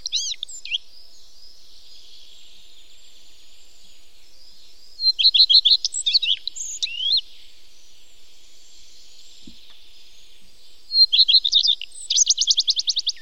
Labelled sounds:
Common Redstart (Phoenicurus phoenicurus)
- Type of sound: song